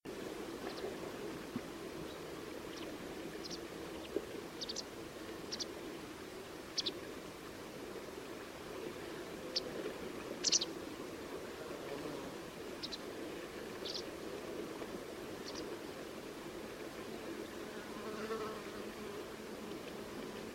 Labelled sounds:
White Wagtail (Motacilla alba)
- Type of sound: call
- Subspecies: alba
- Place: Landsort, Sweden
- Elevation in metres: 15
- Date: 2012-08-28
- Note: Calls from diurnally migrating birds early morning